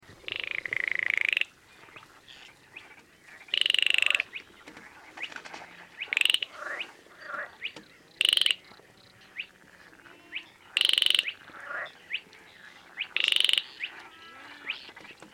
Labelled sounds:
Baillon's Crake (Zapornia pusilla)
- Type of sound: song
- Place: Trignac, Loire-Atlantique, Pays de la Loire, France
- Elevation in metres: 0
- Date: 2019-06-09 01:30
- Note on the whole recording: a second Baillon's in background together with a Spotted Crake (and Whiskered Tern, Black-headed Gull)